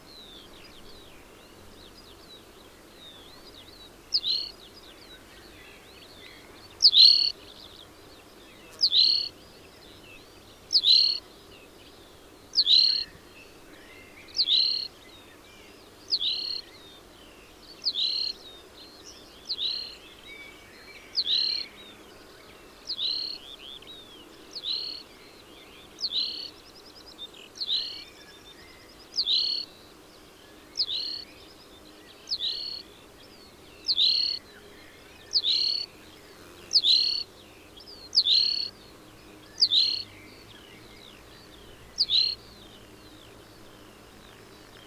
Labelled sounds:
Tawny Pipit (Anthus campestris)